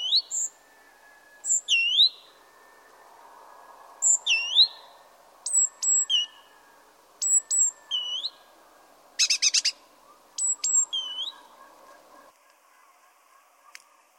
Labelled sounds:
Great Tit (Parus major)